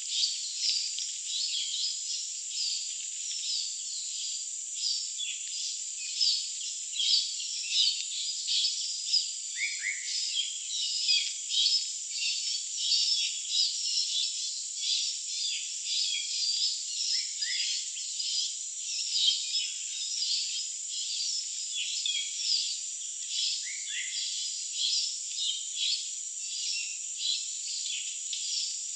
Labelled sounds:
Asian Glossy Starling (Aplonis panayensis)
- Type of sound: call